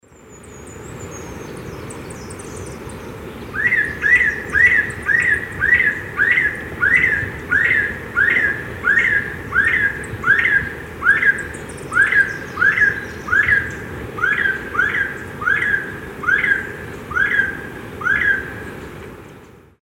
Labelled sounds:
Rufous-breasted Wood Quail (Odontophorus speciosus)
- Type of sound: song
- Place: Napo: km 11.6 Narupa-Loreto road, Ecuador
- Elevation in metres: 1350
- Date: 1997-08-03 07:00